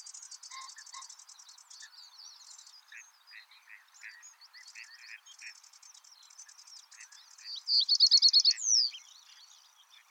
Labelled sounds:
Common Reed Bunting (Emberiza schoeniclus)
- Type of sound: song